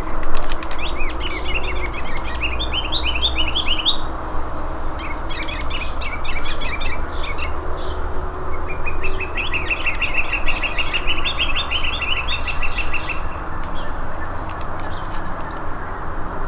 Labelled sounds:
Ruby-crowned Kinglet (Corthylio calendula)
- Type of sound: song